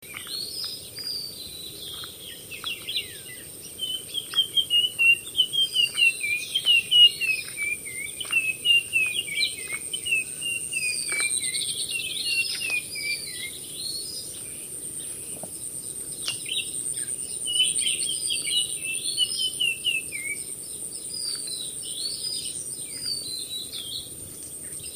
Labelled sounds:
Puff-throated Babbler (Pellorneum ruficeps)
- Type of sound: song
- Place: Pale-Velsao, Goa, India
- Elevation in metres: 10
- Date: 2014-06-21 09:30